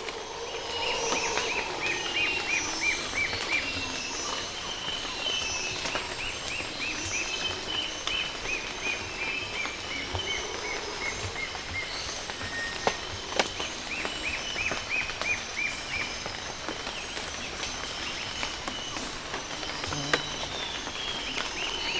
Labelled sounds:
White-flanked Antwren (Myrmotherula axillaris)